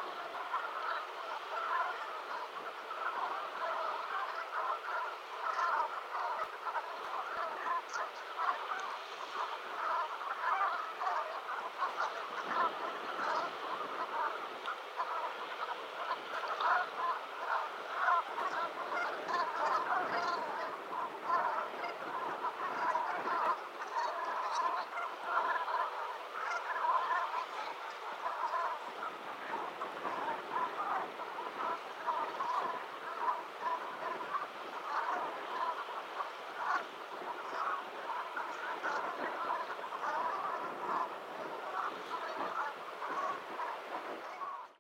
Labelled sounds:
Brant Goose (Branta bernicla)